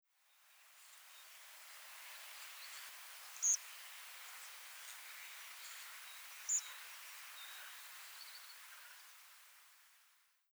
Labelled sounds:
Tree Pipit (Anthus trivialis)
- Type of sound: flight call
- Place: Naturpark Stromberg-Heuchelberg, Baden-Württemberg, Germany
- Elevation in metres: 220
- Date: 2014-09-20
- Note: Farmland, late morning